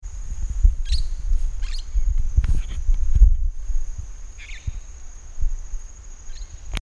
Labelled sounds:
Scaly-headed Parrot (Pionus maximiliani)
- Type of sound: song
- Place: Iporá, State of Goiás, Brazil
- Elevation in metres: 600
- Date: 2015-05-28 09:23
- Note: Flying alone over IF's school farm. I thank Iago Bueno Magalhães by the company